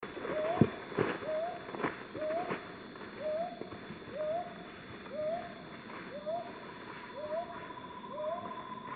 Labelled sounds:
Brown Hawk-Owl (Ninox scutulata)
- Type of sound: song
- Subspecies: burmanica
- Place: Choam Ksant, Preah Vihear, Cambodia
- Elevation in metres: 110
- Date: 2015-03-06 20:00